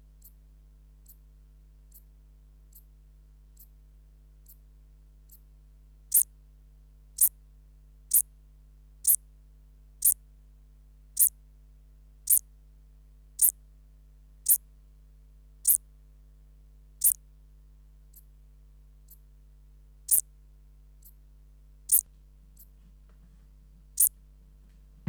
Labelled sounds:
Uvarov's Marbled Bush-cricket (Eupholidoptera uvarovi)
- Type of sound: calling song